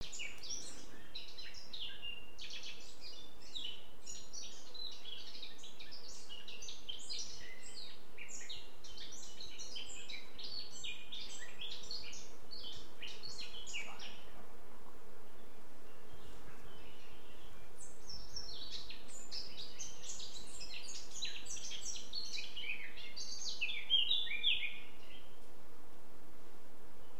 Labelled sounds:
Eurasian Blackcap (Sylvia atricapilla)
- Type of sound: song
- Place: Sendero LP16, La Palma, Canarias, Spain
- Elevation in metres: 820
- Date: 2021-05-19 11:45